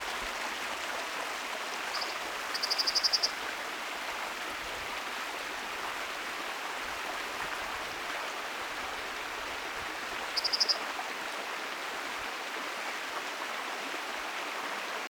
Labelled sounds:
American Dipper (Cinclus mexicanus)
- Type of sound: call
- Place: Little Belt Mountains, Dry Wolf Creek area, Judith Basin County, Montana, United States
- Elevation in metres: 1700
- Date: 2017-04-01 13:55